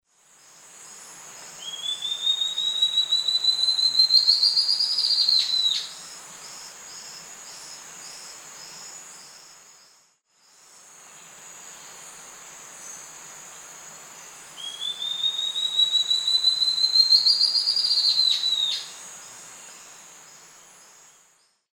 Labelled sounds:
Ocellated Antbird (Phaenostictus mcleannani)
- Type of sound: song
- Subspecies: pacificus
- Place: Esmeraldas: Corriente Grande, Estero Sabalito, Río Chimbagal, Ecuador
- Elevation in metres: 100
- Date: 2001-03-14
- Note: Moore et al. 2013: Bird Sounds of Ecuador DVD Interval greatly shortened